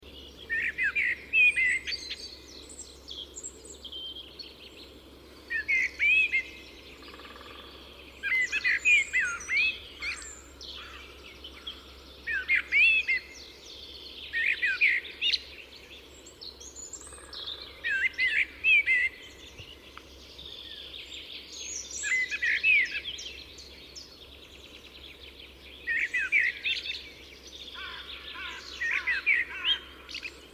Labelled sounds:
Common Blackbird (Turdus merula)
- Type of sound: song, subsong
- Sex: male
- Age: adult
- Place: Stange, Hedmark, Norway
- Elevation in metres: 150
- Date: 2020-04-06 07:50
- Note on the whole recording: The subsong, or high pitch interval, was provoked by a Turdus merula female, being attracted to his song. The female merula placed herself on the ground, under the tree the male was singing, and when she left, the male was again turning on to his usual singing